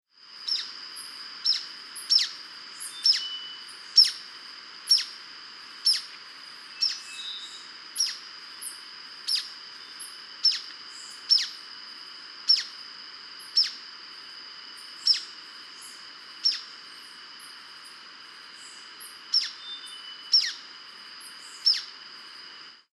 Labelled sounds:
Golden-bellied Flycatcher (Myiodynastes hemichrysus)
- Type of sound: call
- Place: Tapantí NP, Cartago, Costa Rica
- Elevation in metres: 1250
- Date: 2010-03-16 16:30